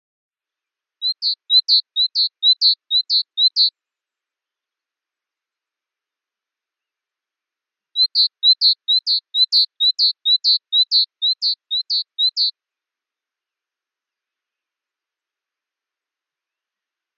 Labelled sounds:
Great Tit (Parus major)
- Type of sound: song
- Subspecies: major
- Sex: male
- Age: adult
- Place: Gmina Lutowiska (near Tarnawa Niżna), Powiat bieszczadzki, Podkarpackie, Poland
- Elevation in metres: 700
- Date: 2011-04-01 17:00
- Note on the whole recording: Same bird XC592649